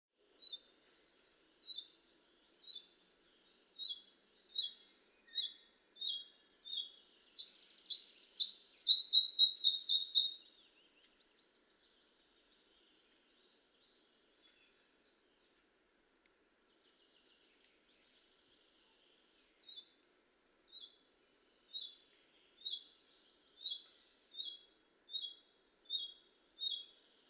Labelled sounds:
Red-breasted Flycatcher (Ficedula parva)
- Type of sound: song
- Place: Hedsta, Hudiksvall County, Gävleborgs län, Sweden
- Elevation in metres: 60
- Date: 2021-05-29 11:47